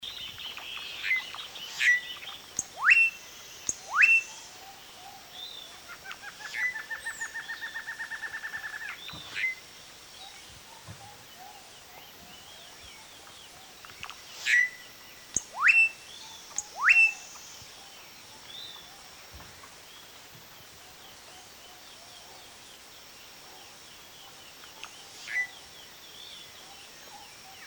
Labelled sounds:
Melodious Blackbird (Dives dives)
- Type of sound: call, song
- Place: Cockscomb Basin Jaguar Preserve, Dangriga Prov., Belize
- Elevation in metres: 70
- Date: 1994-03-15
- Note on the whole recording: Natural song duet, some calls